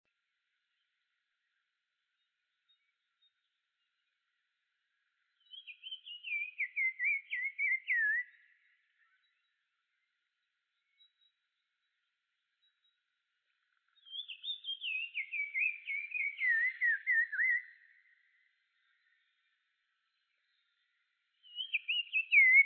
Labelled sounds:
Black-crowned Tchagra (Tchagra senegalus)
- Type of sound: song
- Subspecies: cucullatus
- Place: Skhirat-Témara, Rabat-Salé-Kénitra, Morocco
- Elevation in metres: 260
- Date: 2016-05-01 7:00